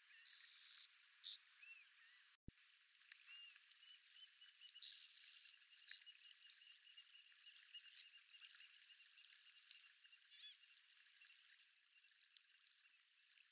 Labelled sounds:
Savannah Sparrow (Passerculus sandwichensis)
- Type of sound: song